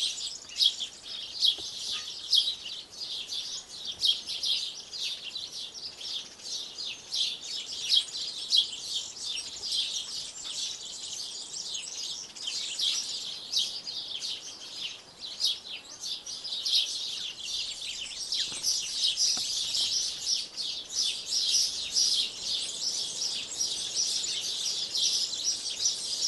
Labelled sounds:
House Sparrow (Passer domesticus)